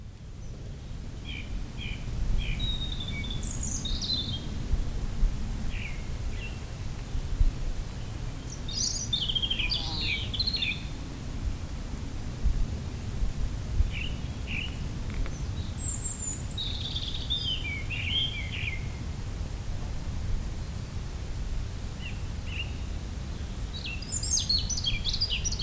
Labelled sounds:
European Robin (Erithacus rubecula)
- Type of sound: song
- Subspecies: rubecula
- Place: Haut-Jura, Ain, France
- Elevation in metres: 1200
- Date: 2013-05-27 11:00